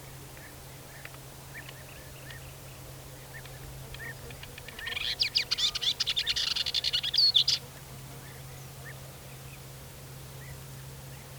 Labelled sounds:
Sykes's Warbler (Iduna rama)
- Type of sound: song